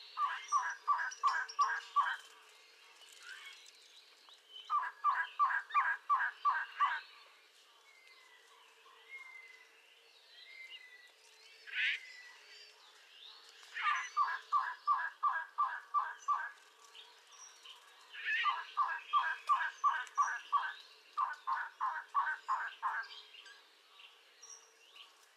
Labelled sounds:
Elegant Trogon (Trogon elegans)
- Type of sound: song